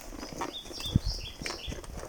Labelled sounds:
European Pied Flycatcher (Ficedula hypoleuca)
- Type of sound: song
- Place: Kristiansand, Kristiansand, Agder, Norway
- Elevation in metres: 80
- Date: 2019-05-22 11:30
- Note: No clue about this one. Normal finch? recorded while walking